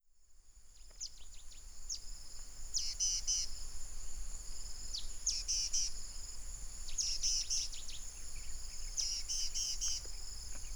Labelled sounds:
Rufescent Prinia (Prinia rufescens)
- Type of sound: call
- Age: adult
- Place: Jerantut, Pahang, Malaysia
- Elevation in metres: 150
- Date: 2022-12-19 17:30
- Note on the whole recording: Calls from bird seen not long before sunset at Hornbill Valley; in rank roadside grasses and bushes